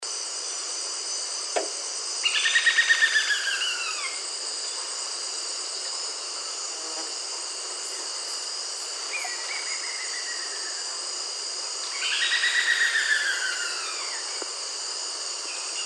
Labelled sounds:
Amazonian Barred Woodcreeper (Dendrocolaptes certhia)
- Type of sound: song
- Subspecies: concolor
- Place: Pousada Rio Azul, PA, Brazil
- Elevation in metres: 220
- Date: 2007-08-01 17:49